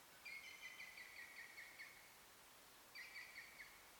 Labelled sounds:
European Green Woodpecker (Picus viridis)
- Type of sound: call
- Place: Fay-aux-Loges, Loiret, Centre-Val de Loire, France
- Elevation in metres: 110
- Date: 2019-07-18 06:00